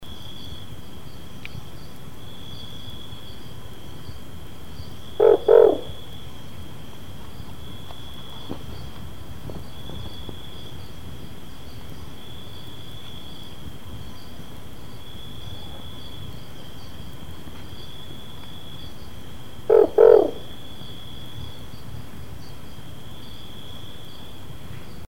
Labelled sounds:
Chaco Owl (Strix chacoensis)
- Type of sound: song
- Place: Usno-San Juan, Argentina
- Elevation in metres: 900
- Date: 2009-02-11 23:15